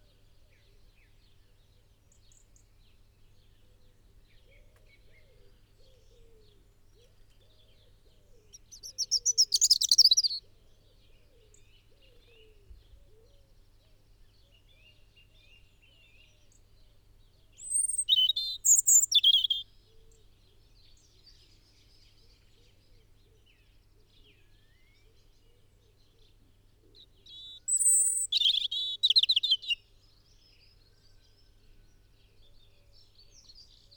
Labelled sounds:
European Robin (Erithacus rubecula)
- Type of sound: song